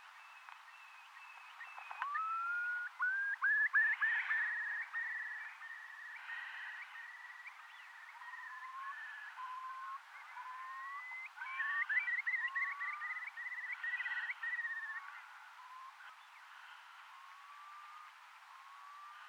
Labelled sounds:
Eurasian Curlew (Numenius arquata)